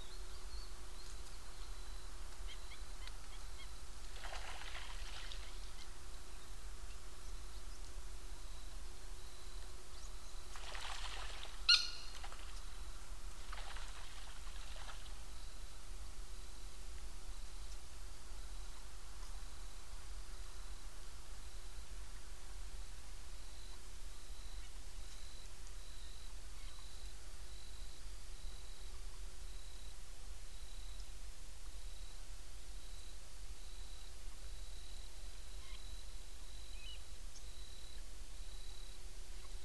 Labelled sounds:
Common Moorhen (Gallinula chloropus)
- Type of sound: call